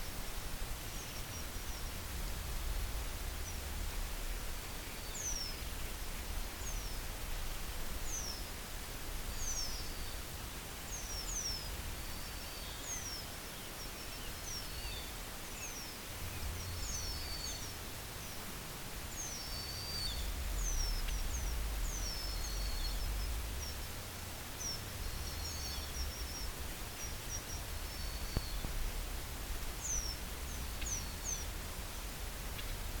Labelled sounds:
Eurasian Penduline Tit (Remiz pendulinus)
- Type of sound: call
- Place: Encanyissada, Montsià (near Amposta), Tarragona, Catalunya, Spain
- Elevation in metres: 0
- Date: 2021-09-21 06:41